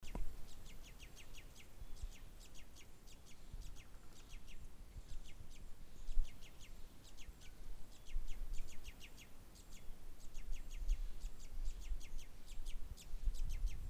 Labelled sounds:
Red Crossbill (Loxia curvirostra)
- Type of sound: begging call, call
- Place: Forest Service Rd 42, Chiricahua Mtns, Arizona, United States
- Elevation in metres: 2300
- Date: 2017-08-24 14:00
- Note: This was small group of about 5 birds, one ad. male and one ad. female with 3-4 streaky juvs. These calls are typical "chittoo" calls of Type 2 juv. RECRs (per Matt Young, Cornell University). Interestingly, the ads. were feeding in the top of a douglas fir, and on a few occasions appeared to remove cones and give them to the juvs., who then worked on getting the seeds out on their own